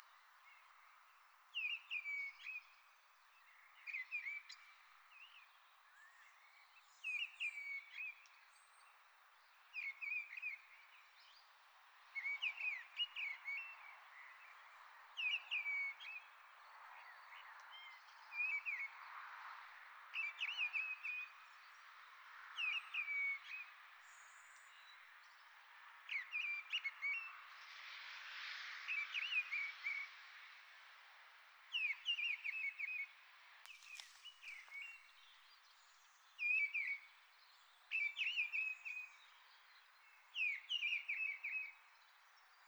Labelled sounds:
Mistle Thrush (Turdus viscivorus)
- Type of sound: song
- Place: Swing Golf, Rougé, Loire-Atlantique, Pays de la Loire, France
- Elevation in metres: 60
- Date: 2023-12-29 08:12